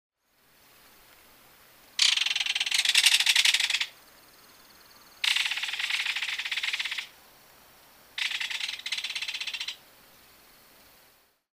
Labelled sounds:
Belted Kingfisher (Megaceryle alcyon)
- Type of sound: call
- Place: River Lakes Conservation Area near Viera, Brevard Co, Florida, United States
- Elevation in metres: 0
- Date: 2018-11-22 07:13
- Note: perched over canal